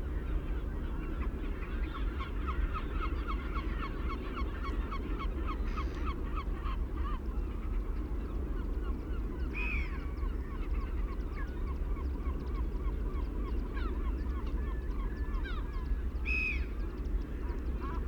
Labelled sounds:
Black-headed Gull (Chroicocephalus ridibundus)